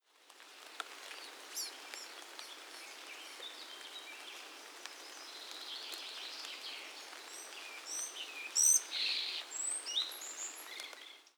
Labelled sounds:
Collared Flycatcher (Ficedula albicollis)
- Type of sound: call, song
- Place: ROD Browarnik (near Tychy), Tychy, śląskie, Poland
- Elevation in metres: 260
- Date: 2020-05-11 15:45
- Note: Deciduous forest, high pass filter 300 Hz 48 dB, ZOOM H1n